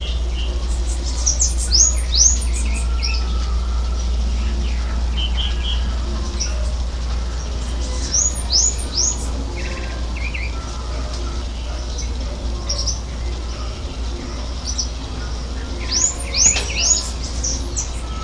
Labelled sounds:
Bananaquit (Coereba flaveola)
- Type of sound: song
- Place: Chivacoa, Urachiche, Yaracuy, Venezuela
- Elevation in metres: 300
- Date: 2015-10-27 10:00
- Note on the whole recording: La grabación fue recortada entre intervalos, altura media de un ciruelo, alimentándose, día soleado